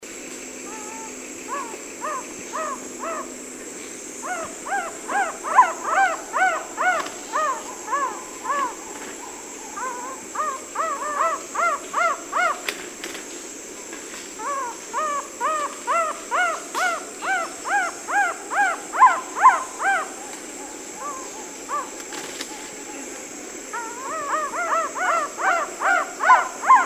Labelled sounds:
Black-tailed Trogon (Trogon melanurus)
- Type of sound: song
- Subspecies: melanurus
- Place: Manaus. BR174 km 45, Brazil
- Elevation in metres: 97
- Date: 2004-07-31 11:51
- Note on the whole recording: Campinarana. At least three birds vocalising